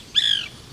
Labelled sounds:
White Woodpecker (Melanerpes candidus)
- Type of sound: call
- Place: Sorocaba, São Paulo, Brazil
- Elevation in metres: 550
- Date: 2017-11-18 07:00